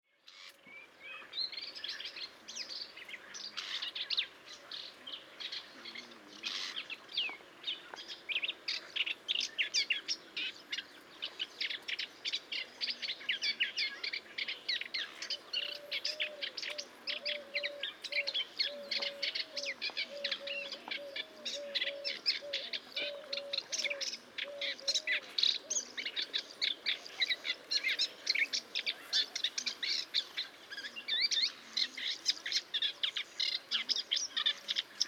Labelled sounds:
Eurasian Reed Warbler (Acrocephalus scirpaceus)
- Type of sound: song
- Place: Ali Zaghifar, Dezful Khuzestan Province, Iran
- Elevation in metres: 140
- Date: 2017-04-13 10:15